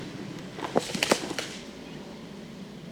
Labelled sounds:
Hazel Grouse (Tetrastes bonasia)
- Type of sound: bird taking off, wing beats
- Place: Prémanon, Jura, Bourgogne Franche-Comté, France
- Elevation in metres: 1200
- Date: 2018-06-27 06:30